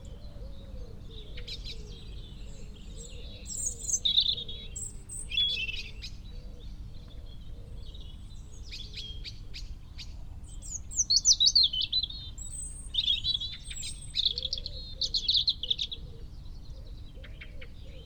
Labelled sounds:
European Robin (Erithacus rubecula)
- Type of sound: song